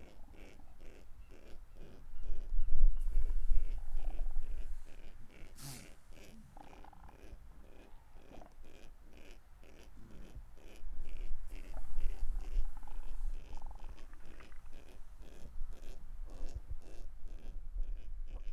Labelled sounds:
Northern Giant Petrel (Macronectes halli)
- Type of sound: call